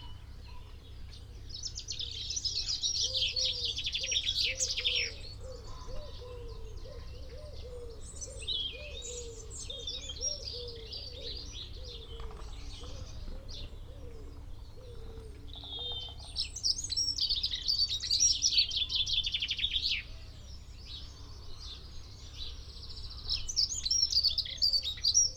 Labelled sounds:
Common Chaffinch (Fringilla coelebs)
- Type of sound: song